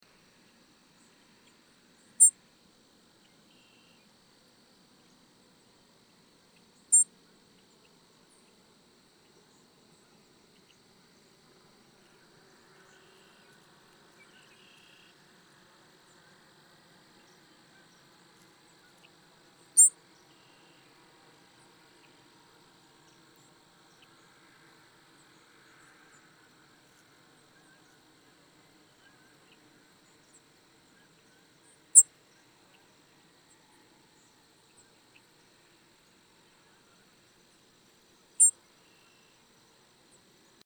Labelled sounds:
Nelson's Sparrow (Ammospiza nelsoni)
- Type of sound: flight call
- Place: Prairie Green, Kane County, Illinois, United States
- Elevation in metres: 220
- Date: 2021-10-09 07:28
- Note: Given while perched